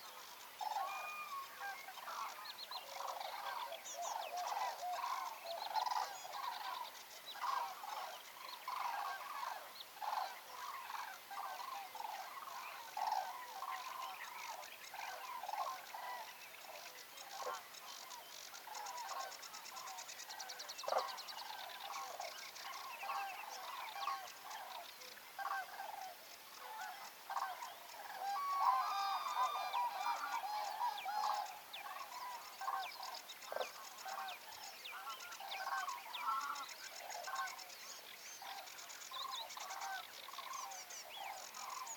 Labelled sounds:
Common Crane (Grus grus)
- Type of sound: call